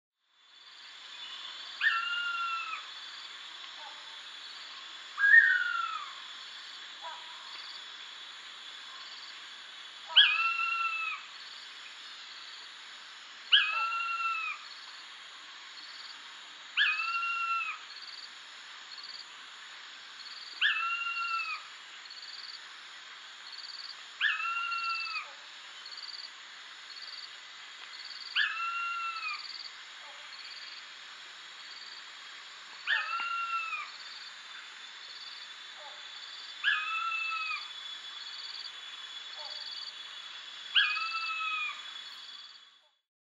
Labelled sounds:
Blue-headed Pitta (Hydrornis baudii)
- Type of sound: song
- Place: Kawag Danum, Sabah, Borneo, Malaysia
- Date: 2017-02-15 17:30